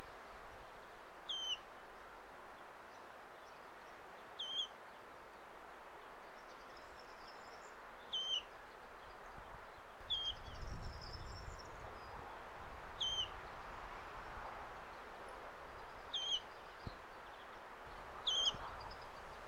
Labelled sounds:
Wood Warbler (Phylloscopus sibilatrix)
- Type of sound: call
- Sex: male
- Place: Majorca (near Alcúdia), Illes Balears, Illes Balears, Spain
- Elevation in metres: 0
- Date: 2021-04-12 09:00